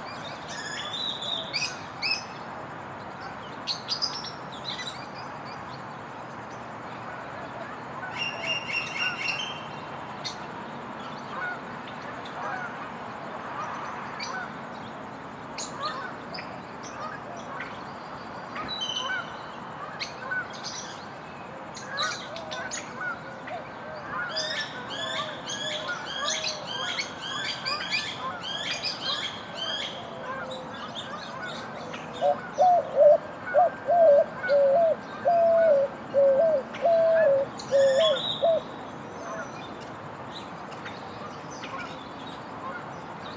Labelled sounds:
Rosy-faced Lovebird (Agapornis roseicollis)
- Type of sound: call